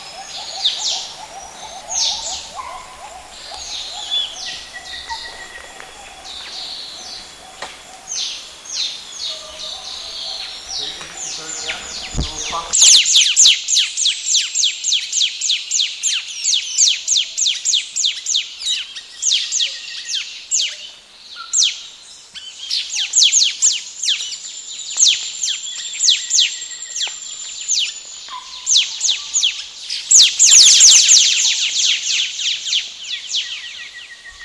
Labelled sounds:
Mountain Bulbul (Ixos mcclellandii)
- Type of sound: call
- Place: Fraser's Hill, Pahang, Malaysia
- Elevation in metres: 1200
- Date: 2013-09-12 16:00